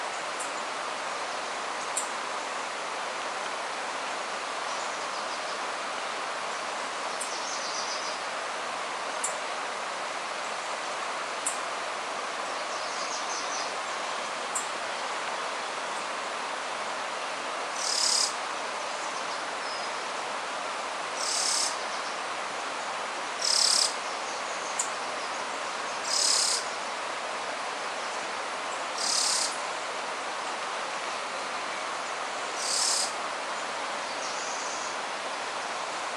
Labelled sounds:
Crescent-chested Warbler (Oreothlypis superciliosa)
- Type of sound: call, song
- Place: Senguio, Michoacán, Mexico
- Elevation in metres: 2700
- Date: 2012-09-03 09:38